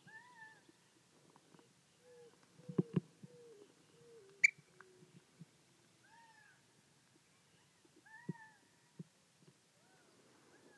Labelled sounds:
Greater Roadrunner (Geococcyx californianus)
- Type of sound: song